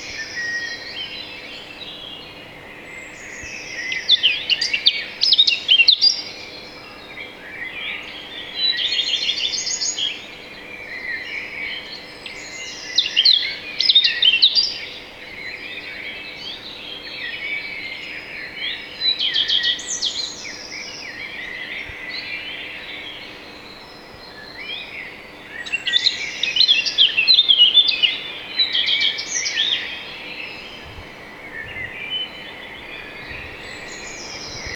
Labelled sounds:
Common Redstart (Phoenicurus phoenicurus)